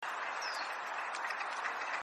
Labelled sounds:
Eurasian Siskin (Spinus spinus)
- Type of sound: call
- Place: Neuenheimer Feld, Rhein-Neckar-Kreis (near Heidelberg), Karlsruhe, Baden-Württemberg, Germany
- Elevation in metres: 110
- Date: 2019-01-10 10:08